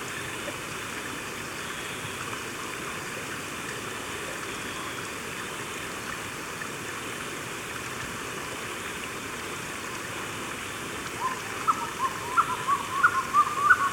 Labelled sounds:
Lyre-tailed Nightjar (Uropsalis lyra)
- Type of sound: song